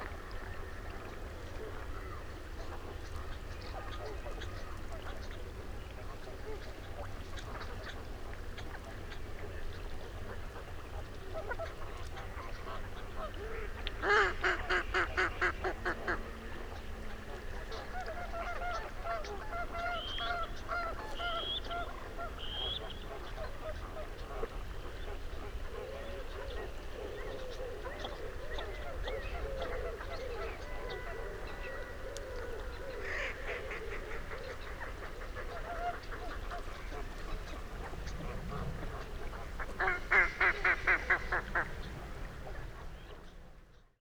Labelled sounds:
Northern Shoveler (Spatula clypeata)
- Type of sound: call